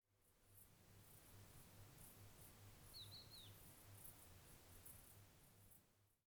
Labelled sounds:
Crested Lark (Galerida cristata)
- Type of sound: call
- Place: Gmina Krzemieniewo (near Bojanice), leszczyński, Wielkopolskie, Poland
- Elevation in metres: 80
- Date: 2022-08-16 03:09